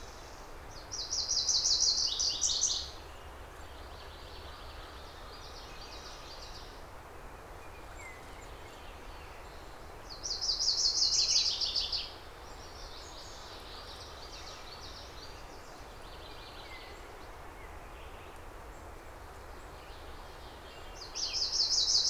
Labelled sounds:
MacGillivray's Warbler (Geothlypis tolmiei)
- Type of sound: song